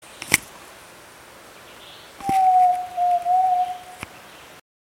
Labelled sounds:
Yellow-legged Tinamou (Crypturellus noctivagus)
- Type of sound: song
- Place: Guaraqueçaba, Paraná, Brazil
- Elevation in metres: 170
- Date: 2015-12-12 11:00